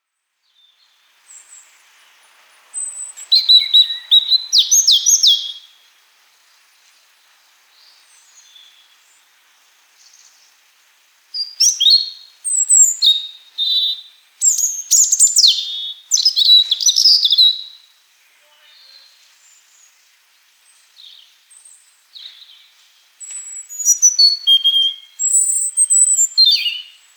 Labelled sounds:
European Robin (Erithacus rubecula)
- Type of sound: song
- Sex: male
- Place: Friedberger Platz (near Frankfurt am Main), Darmstadt, Hessen, Germany
- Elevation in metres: 120
- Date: 2018-02-02 07:00
- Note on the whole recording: Robin sits on a twig about 15m above ground beneath an apartment house. Varies song when traffic lights change and noise increases after 0:35. Second robin in the background. High pass filter and noise reduction applied